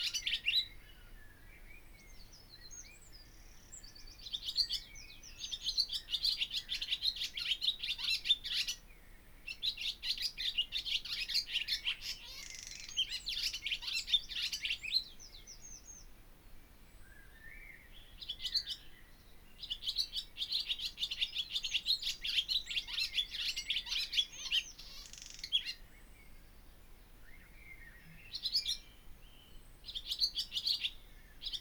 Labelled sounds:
Barn Swallow (Hirundo rustica)
- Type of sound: song